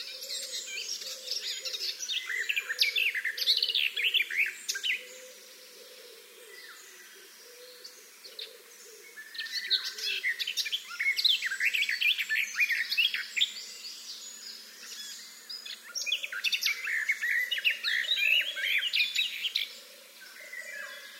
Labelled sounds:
Garden Warbler (Sylvia borin)
- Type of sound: song